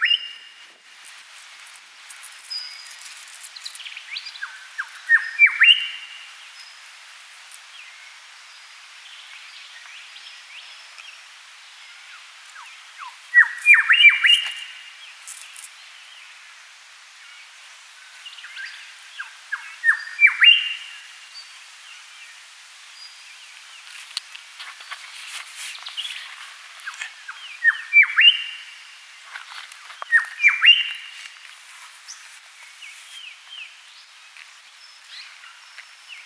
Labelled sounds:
Grey Shrikethrush (Colluricincla harmonica)
- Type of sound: song